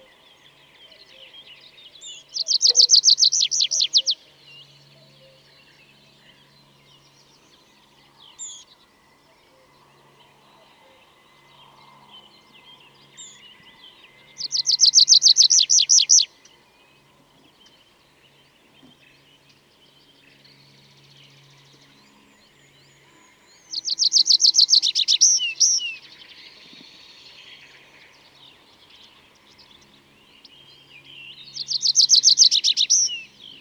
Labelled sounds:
Tree Pipit (Anthus trivialis)